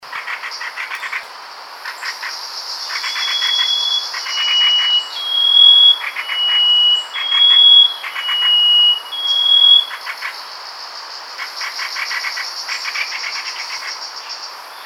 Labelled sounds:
Chestnut-breasted Wren (Cyphorhinus thoracicus)
- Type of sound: call, song
- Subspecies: dichrous
- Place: Guacamayos Ridge, Napo, Ecuador
- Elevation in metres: 1950
- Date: 2009-02-14 11:54
- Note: Two birds vocalizing. One is giving the stacatto call, the other the musical song. Response to playback. Score for song